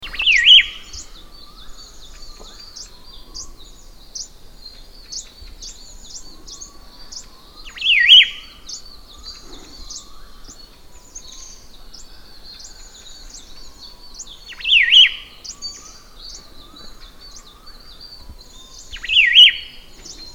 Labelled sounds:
Variegated Laughingthrush (Trochalopteron variegatum)
- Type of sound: song
- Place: Chopta, India
- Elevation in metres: 2800
- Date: 2016-04-07 06:30